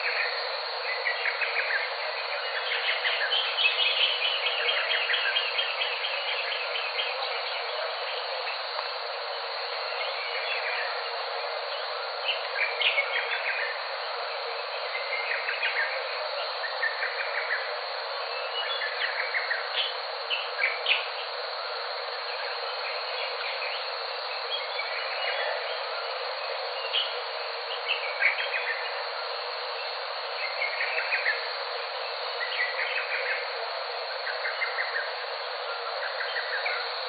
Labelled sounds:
Lesser Cuckoo (Cuculus poliocephalus)
- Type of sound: song